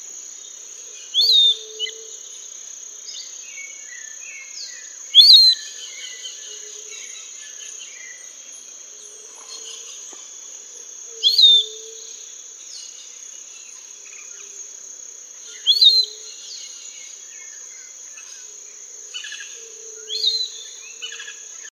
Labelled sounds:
Piratic Flycatcher (Legatus leucophaius)
- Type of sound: song